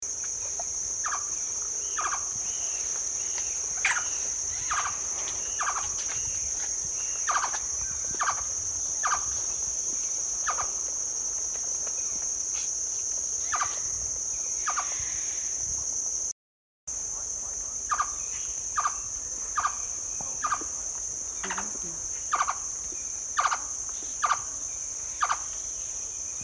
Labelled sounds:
Rufous-bellied Kookaburra (Dacelo gaudichaud)
- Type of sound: call
- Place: Vanapa River area, Central Province, Papua New Guinea
- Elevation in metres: 30
- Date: 1996-08-02
- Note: Reference: NG1: 12:20-13:33